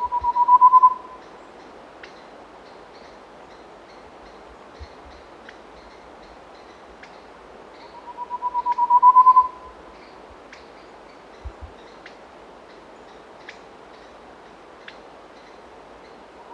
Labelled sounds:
Grey-naped Antpitta (Grallaria griseonucha)
- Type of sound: song